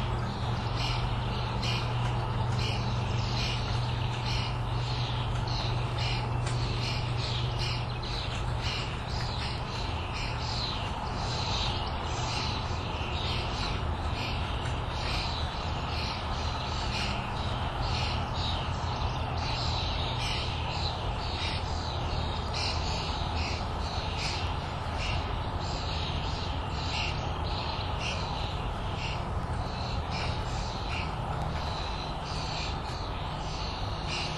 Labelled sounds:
Common Starling (Sturnus vulgaris)
- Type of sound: call